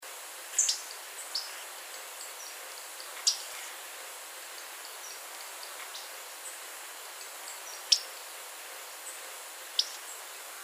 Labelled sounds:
Tawny-breasted Myiobius (Myiobius villosus)
- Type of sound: call
- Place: Abra Maruncunca, Puno, Peru
- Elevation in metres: 2050
- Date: 2009-11-09 10:30